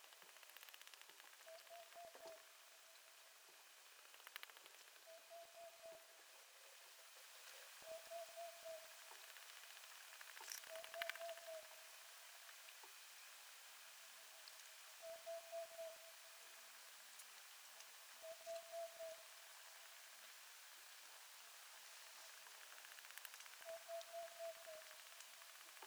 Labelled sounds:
Whiskered Screech Owl (Megascops trichopsis)
- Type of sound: song